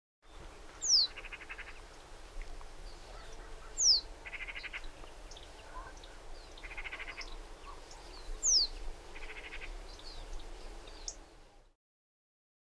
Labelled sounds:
Common Reed Bunting (Emberiza schoeniclus)
- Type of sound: call, flight call
- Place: Gmina Dzierzgowo, nidzicki, warmińsko-mazurskie, Poland
- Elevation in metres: 130
- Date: 2018-10-16 09:00